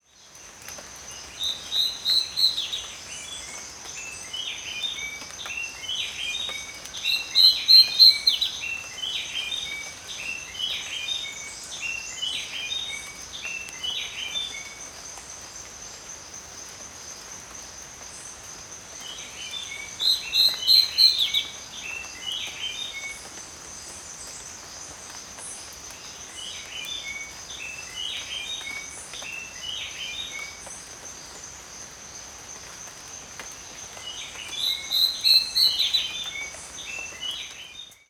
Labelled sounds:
Dull-mantled Antbird (Sipia laemosticta)
- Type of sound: song
- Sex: female
- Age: adult
- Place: Altos del Maria area, Panama
- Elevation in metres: 950
- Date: 2022-04-30 07:57